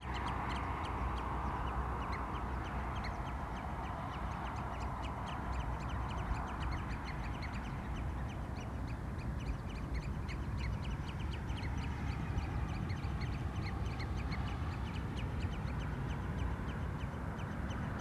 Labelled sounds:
Common Redshank (Tringa totanus)
- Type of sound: alarm call
- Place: Chaka, Qinghai, China
- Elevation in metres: 3100
- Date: 2022-07-23 8:04